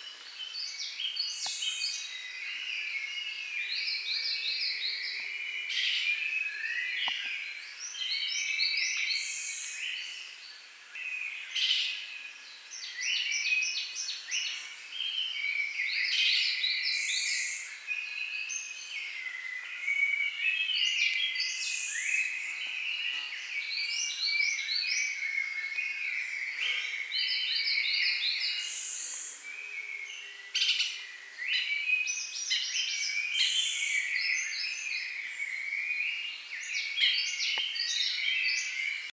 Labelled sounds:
Yellow-streaked Greenbul (Phyllastrephus flavostriatus)
- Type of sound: call